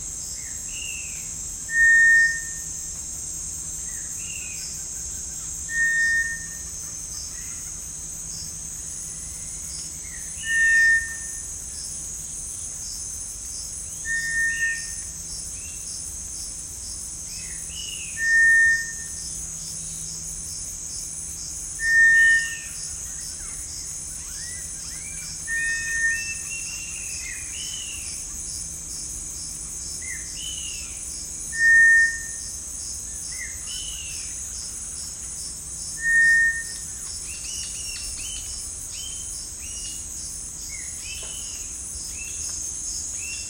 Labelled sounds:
Cinereous Tinamou (Crypturellus cinereus)
- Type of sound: song